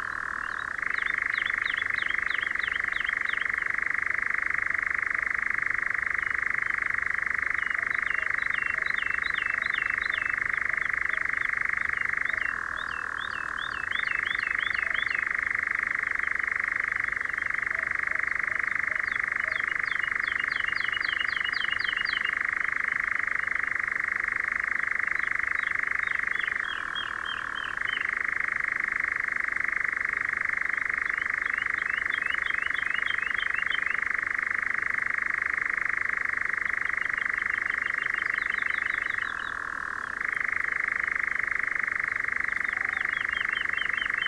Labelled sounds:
European Nightjar (Caprimulgus europaeus)
- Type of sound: song